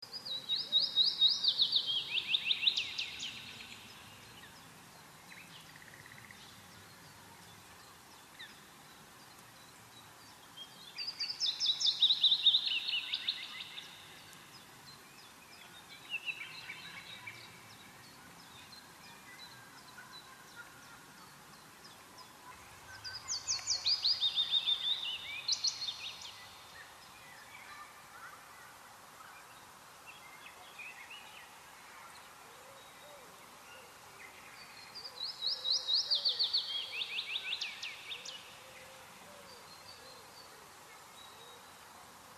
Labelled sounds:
Willow Warbler (Phylloscopus trochilus)
- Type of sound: song
- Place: Handschuhsheimer Feld, (near Heidelberg), Baden-Württemberg, Germany
- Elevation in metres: 110
- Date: 2019-05-23 15:08